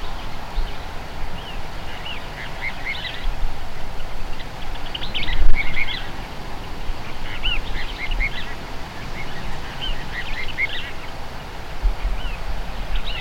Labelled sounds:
Cassin's Kingbird (Tyrannus vociferans)
- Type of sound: song